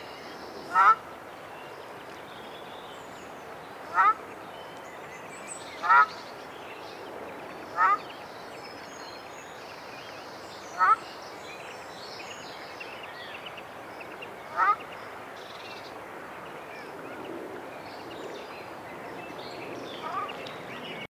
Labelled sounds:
Ruddy Shelduck (Tadorna ferruginea)
- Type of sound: alarm call